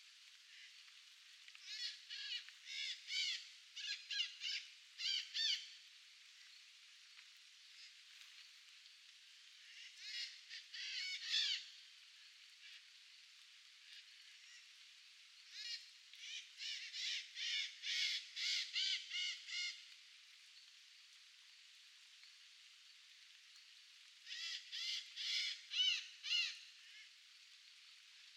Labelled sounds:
Red-shouldered Macaw (Diopsittaca nobilis)